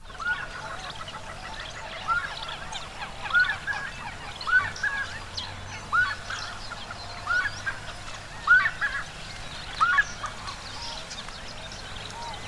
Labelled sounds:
Giant Wood Rail (Aramides ypecaha)